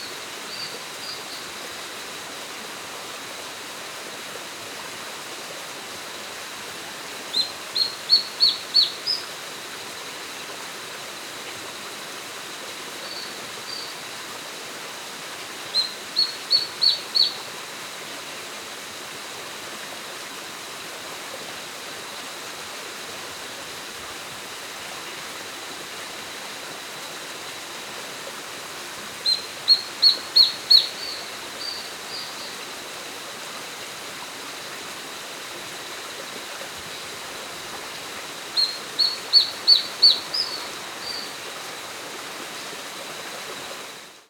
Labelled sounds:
Magdalena Antbird (Sipia palliata)
- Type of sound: song